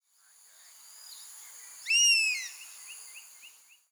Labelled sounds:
Crested Honey Buzzard (Pernis ptilorhynchus)
- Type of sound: call
- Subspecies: torquatus
- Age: adult
- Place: Singapore
- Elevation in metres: 20
- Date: 2022-05-26 09:30